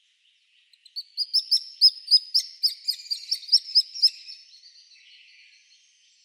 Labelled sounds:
House Swift (Apus nipalensis)
- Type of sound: call
- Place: Doi Chiang Dao, near temple, Thailand
- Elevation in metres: 550
- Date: 2015-02-20 12:00
- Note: calling while sitting on nest